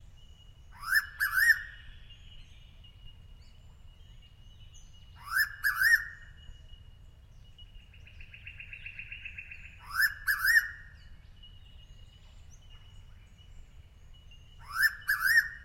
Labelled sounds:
Noisy Pitta (Pitta versicolor)
- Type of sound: song
- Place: Gold Creek Reservoir, Australia
- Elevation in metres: 200
- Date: 2011-09-05